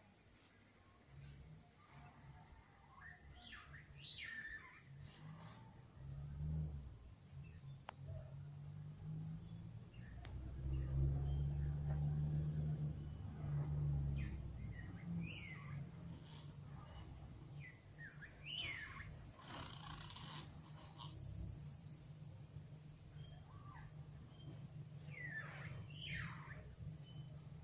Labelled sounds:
Satin Bowerbird (Ptilonorhynchus violaceus)
- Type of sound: song